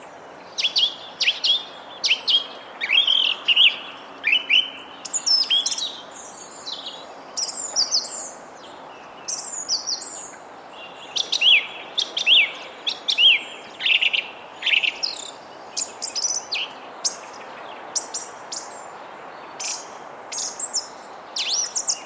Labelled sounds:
Song Thrush (Turdus philomelos)
- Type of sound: song